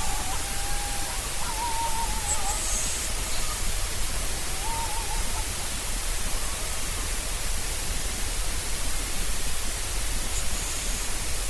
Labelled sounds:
LeConte's Sparrow (Ammospiza leconteii)
- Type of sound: song